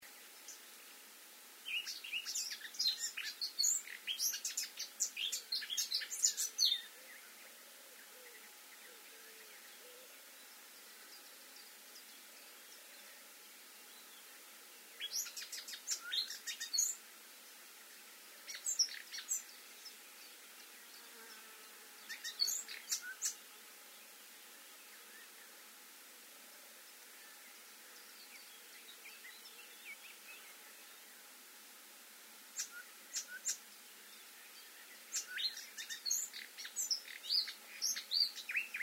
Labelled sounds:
Eurasian Blackcap (Sylvia atricapilla)
- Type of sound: song
- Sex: male
- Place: Quinçay, Vienne, Poitou-Charentes, France
- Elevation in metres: 130
- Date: 2015-07-06 09:30